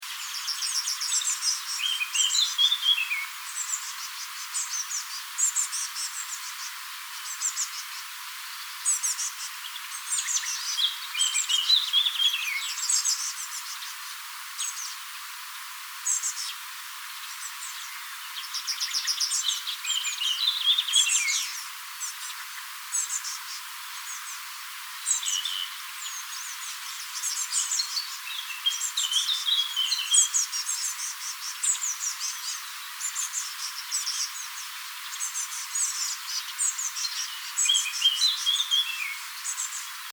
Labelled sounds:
Eurasian Blackcap (Sylvia atricapilla)
- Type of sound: song
- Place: Walheim, Baden-Württemberg, Germany
- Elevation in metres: 260
- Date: 2012-06-04